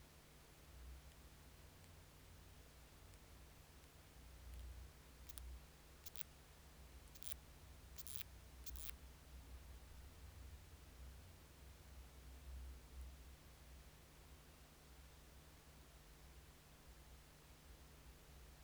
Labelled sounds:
Isophya kraussii
- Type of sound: calling song
- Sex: male
- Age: adult
- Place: NW Tolcsva, Zemplen, 2008-05-02, Hungary
- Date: 2008-05-31 21:25
- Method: studio recording
- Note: no light, leg BO coll RK